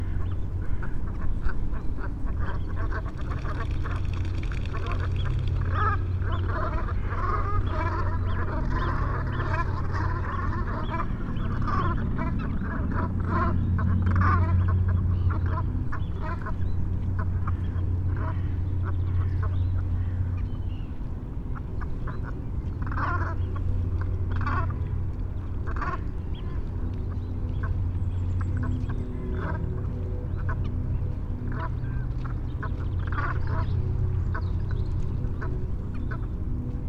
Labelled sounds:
Brant Goose (Branta bernicla)
- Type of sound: call
- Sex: female, male
- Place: Fareham District, Hampshire, England, United Kingdom
- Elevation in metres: 0
- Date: 2014-03-28 17:26
- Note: Brant geese calls ... not filtered ... parabolic ... much background noise